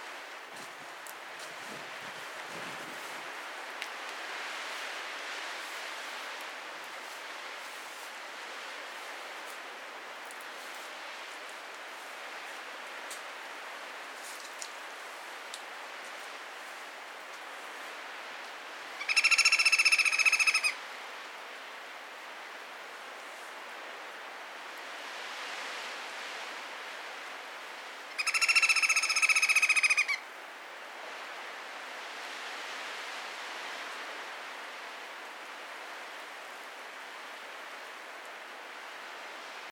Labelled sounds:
Andean Flicker (Colaptes rupicola)
- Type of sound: song